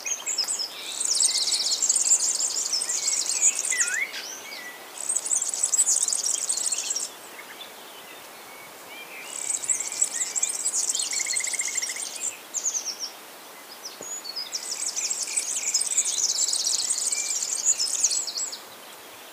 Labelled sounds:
European Serin (Serinus serinus)
- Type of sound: song
- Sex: male
- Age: adult
- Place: Tierra de Barros (near Hornachos), Badajoz, Extremadura, Spain
- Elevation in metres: 600
- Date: 2020-05-09 13:30